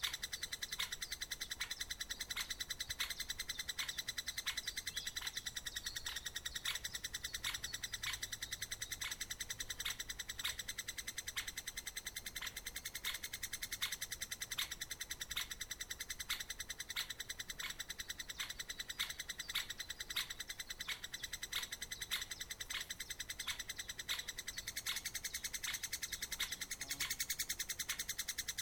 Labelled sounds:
Eurasian Three-toed Woodpecker (Picoides tridactylus)